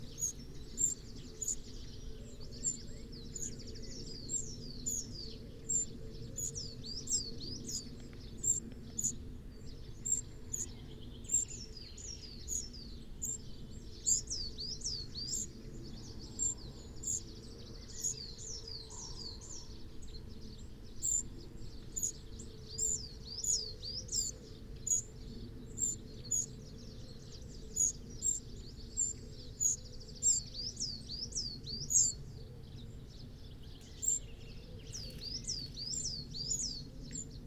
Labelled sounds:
Eurasian Wren (Troglodytes troglodytes)
- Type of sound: call
- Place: Ryedale District (near West Lutton), North Yorkshire, England, United Kingdom
- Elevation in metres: 100
- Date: 2017-07-14 07:08